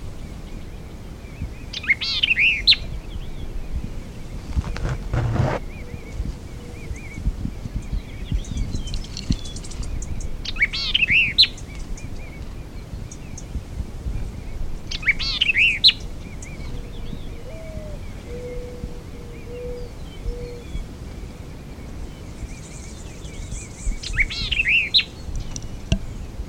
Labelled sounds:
White-eyed Vireo (Vireo griseus)
- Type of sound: song